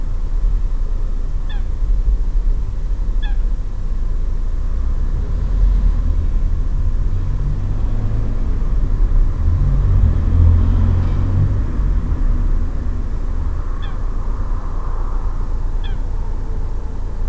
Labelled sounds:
Eurasian Coot (Fulica atra)
- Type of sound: flight call, nocturnal flight call
- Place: Great Britain (near Hunmanby), North Yorkshire, England, United Kingdom
- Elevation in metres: 60
- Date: 2021-03-07 19:33